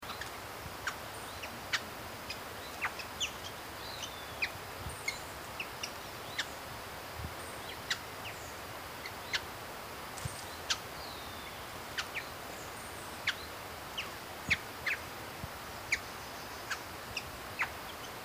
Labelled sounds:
Red-bellied Grackle (Hypopyrrhus pyrohypogaster)
- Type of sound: contact call of a group of 6 ind
- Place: Chestnut-capped Piha ProAves reserve, Colombia
- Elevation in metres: 6
- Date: 2010-04-08